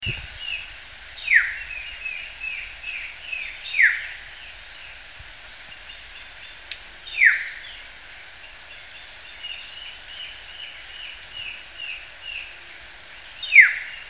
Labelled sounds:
Cayenne Jay (Cyanocorax cayanus)
- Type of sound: call
- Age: adult
- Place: Cantá, Roraima, Brazil
- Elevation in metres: 80
- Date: 2022-01-12 10:25